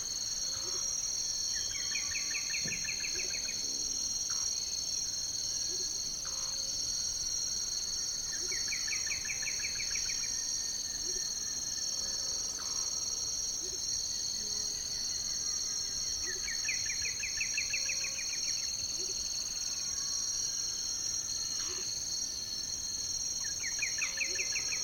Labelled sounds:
Dusky Antbird (Cercomacroides tyrannina)